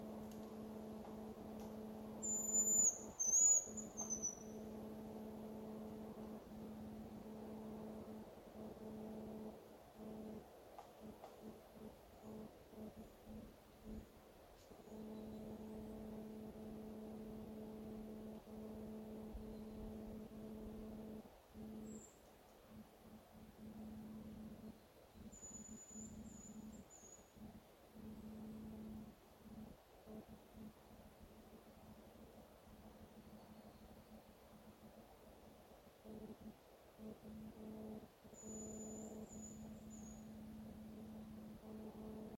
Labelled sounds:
Hazel Grouse (Tetrastes bonasia)
- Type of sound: song
- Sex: male
- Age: adult
- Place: Tiveden National Park, Laxå Municipality, Örebro län, Sweden
- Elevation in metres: 170
- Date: 2020-09-18 08:40